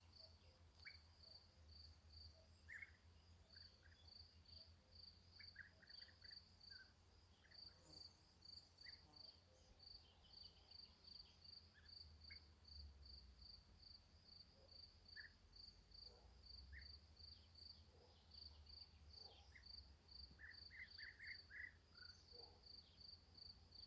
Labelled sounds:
European Bee-eater (Merops apiaster)
- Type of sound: flight call
- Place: Celico, Province of Cosenza, Calabria, Italy
- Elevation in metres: 1300
- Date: 2022-06-06 15:30